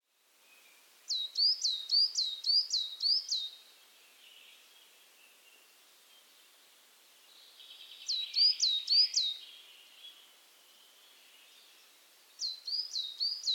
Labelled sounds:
Coal Tit (Periparus ater)
- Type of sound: song
- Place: Noteć Forest, Greater Poland Voivodeship, Poland
- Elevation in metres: 70
- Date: 2022-06-07 9:45
- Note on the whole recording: pine forest, such as XC743478